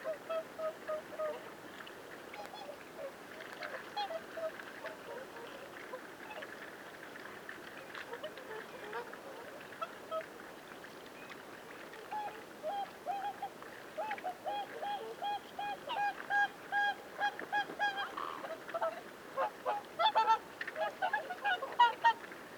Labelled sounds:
Whooper Swan (Cygnus cygnus)
- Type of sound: call